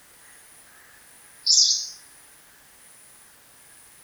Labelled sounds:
Green Warbler (Phylloscopus nitidus)
- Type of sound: call
- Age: adult
- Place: Hin Tang (near Hin Tung), Mueang Nakhon Nayok District, Nakhon Nayok, Thailand
- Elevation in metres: 750
- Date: 2023-12-26 11:32
- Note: This day it didn't show very well at all but it was making its loud call, which resembles Two-barred but Green seemed to be much louder, occasionally, Weather was overcast in morning and quite dull, the following day it was bright and sunny and it was very active, I didn't hear it as much the following day but it might be due to a crowd of people and some people using continuous playback